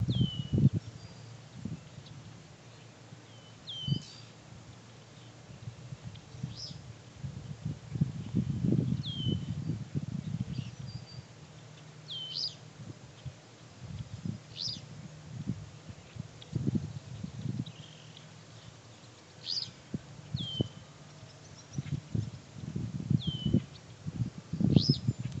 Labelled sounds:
Willow Flycatcher (Empidonax traillii)
- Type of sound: song
- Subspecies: traillii
- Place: Chestnut Grove Natural Area, United States
- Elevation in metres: 58
- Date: 2019-06-08 14:30